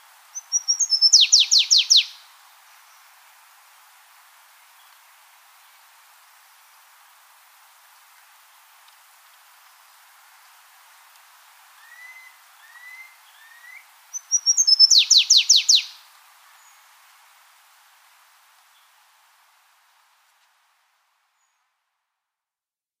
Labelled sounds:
Flavescent Warbler (Myiothlypis flaveola)
- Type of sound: song
- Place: Santana do Riacho, Minas Gerais, Brazil
- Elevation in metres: 900
- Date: 2016-09-27 16:30